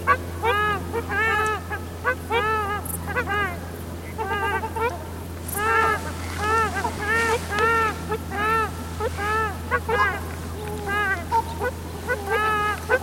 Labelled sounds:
Ruddy Shelduck (Tadorna ferruginea)